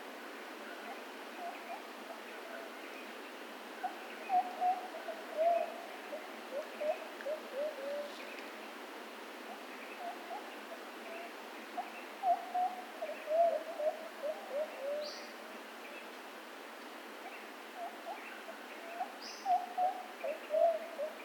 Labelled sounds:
Plumbeous Pigeon (Patagioenas plumbea)
- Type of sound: song